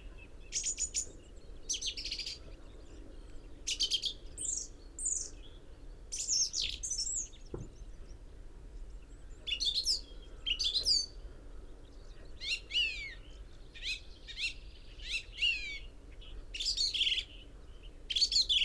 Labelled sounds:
Song Thrush (Turdus philomelos)
- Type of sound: song